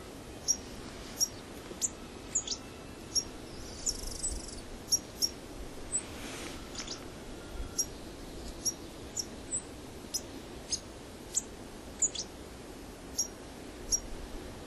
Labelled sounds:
White-crowned Sparrow (Zonotrichia leucophrys)
- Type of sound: call